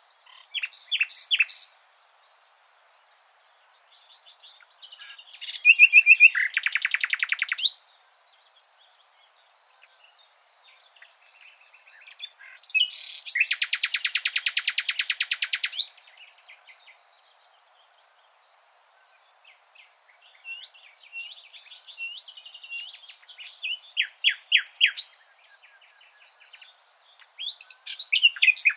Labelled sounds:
Common Nightingale (Luscinia megarhynchos)
- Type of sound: song